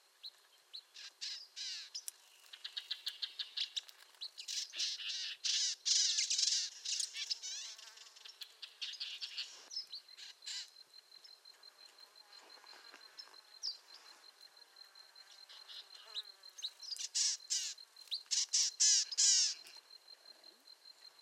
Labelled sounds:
Black-capped Gnatcatcher (Polioptila nigriceps)